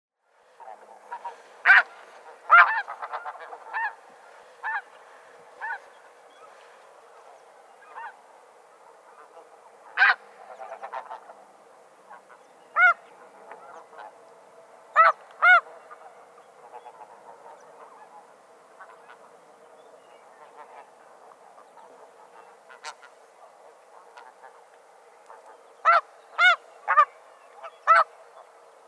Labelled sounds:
Snow Goose (Anser caerulescens)
- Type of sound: call
- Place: Vendel Road, Salton Sea NWR, Brawley, Imperial County, California, United States
- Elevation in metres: -70
- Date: 2013-03-13 10:44
- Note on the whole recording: small flock in field